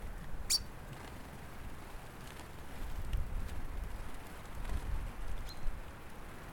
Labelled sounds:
Common Chaffinch (Fringilla coelebs)
- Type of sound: call
- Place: Isle of Rum, Scotland, United Kingdom
- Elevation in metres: 10
- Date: 2021-01-31 10:42